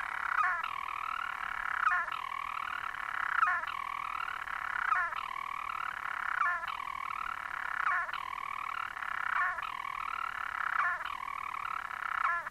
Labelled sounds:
European Storm Petrel (Hydrobates pelagicus)
- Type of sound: song